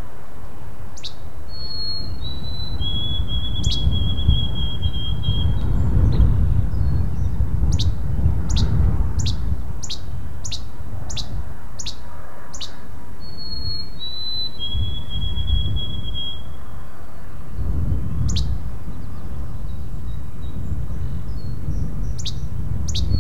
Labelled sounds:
Least Flycatcher (Empidonax minimus)